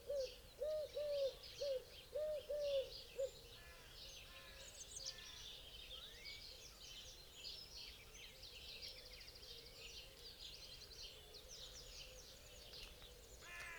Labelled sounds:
Eurasian Collared Dove (Streptopelia decaocto)
- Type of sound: call